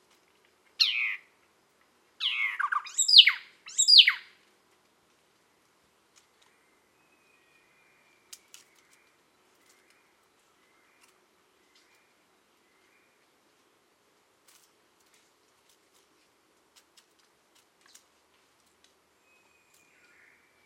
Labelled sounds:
Moustached Wren (Pheugopedius genibarbis)
- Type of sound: song